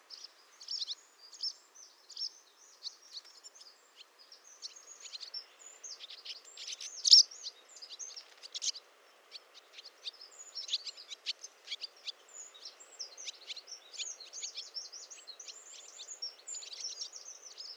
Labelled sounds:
Barn Swallow (Hirundo rustica)
- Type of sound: flight call
- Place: Ouessant, Finistère, Bretagne, France
- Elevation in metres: 30
- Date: 2020-08-18 08:00